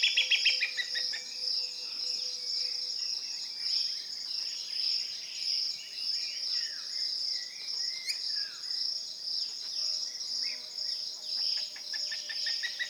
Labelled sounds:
Crowned Hornbill (Lophoceros alboterminatus)
- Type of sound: song